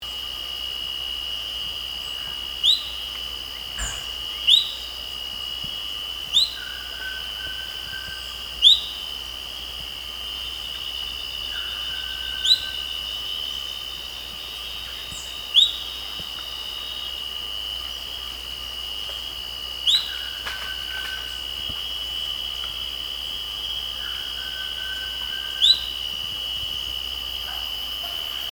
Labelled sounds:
Epaulet Oriole (Icterus cayanensis)
- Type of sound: call
- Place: Cristalino Jungle Lodge, Alta Floresta, Mato Grosso, Brazil
- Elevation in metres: 260
- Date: 2018-08-30 07:00
- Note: About 80ft away on edge of terra firme forest foraging in tops of cecropia